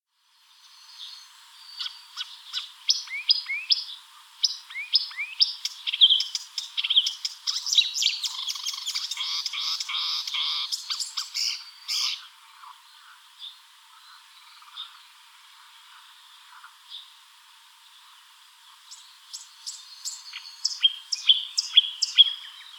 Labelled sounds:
Marsh Warbler (Acrocephalus palustris)
- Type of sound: song
- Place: Pevestorfer Wiesen, Hoehbeck, Niedersachsen, Germany
- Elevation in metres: 20
- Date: 2013-06-18 05:20